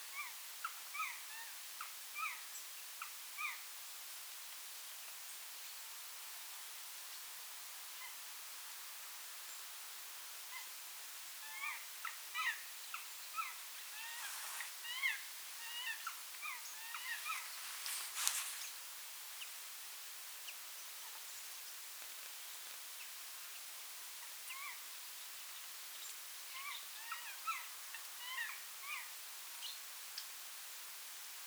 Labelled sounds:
Black Woodpecker (Dryocopus martius)
- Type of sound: begging call